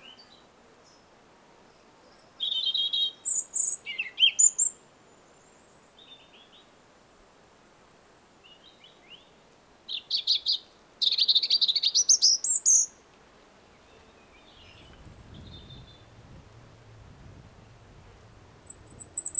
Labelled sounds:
European Robin (Erithacus rubecula)
- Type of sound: song